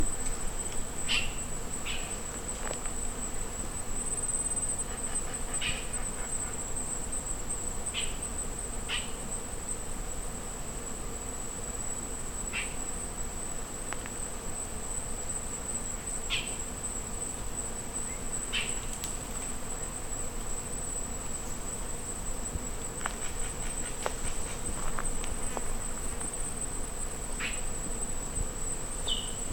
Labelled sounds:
Cook Reed Warbler (Acrocephalus kerearako)
- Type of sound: song
- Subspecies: kerearako
- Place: Ivarua Village, Mangaia, Cook Islands, New Zealand
- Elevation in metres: 40
- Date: 2017-03-13 15:00
- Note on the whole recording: Singing from understory